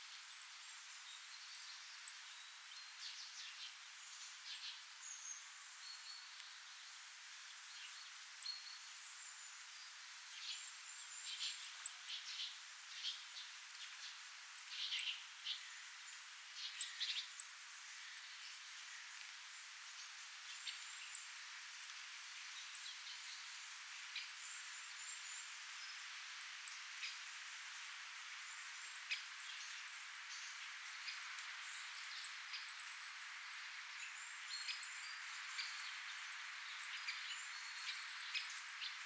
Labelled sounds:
Goldcrest (Regulus regulus)
- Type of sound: call